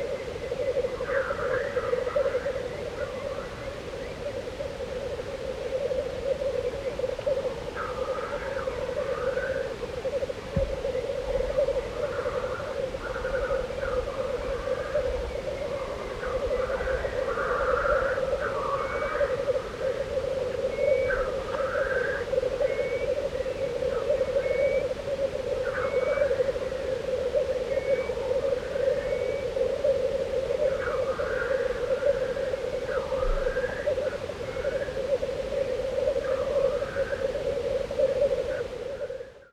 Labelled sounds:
Black Grouse (Lyrurus tetrix)
- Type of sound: song